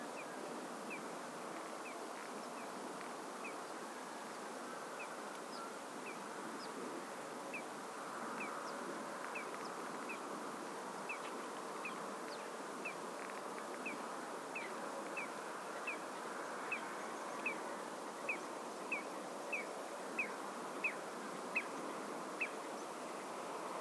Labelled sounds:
Eurasian Dotterel (Charadrius morinellus)
- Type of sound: flight call
- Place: Kortrijk, West-Vlaanderen, Vlaanderen, Belgium
- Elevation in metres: 50
- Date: 2017-08-23 07:00